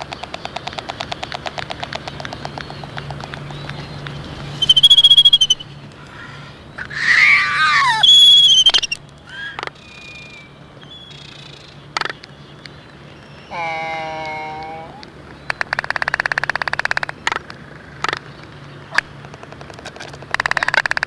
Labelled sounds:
Laysan Albatross (Phoebastria immutabilis)